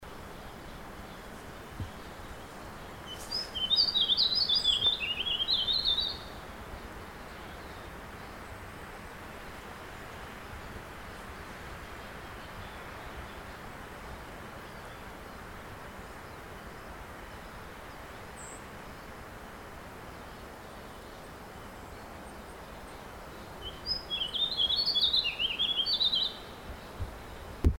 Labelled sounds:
Slaty-backed Flycatcher (Ficedula erithacus)
- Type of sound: song
- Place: Guancen Mountains in Wuzhai, Xinzhou Shi, Shanxi Sheng, China
- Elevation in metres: 2300
- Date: 2021-07-11 07:00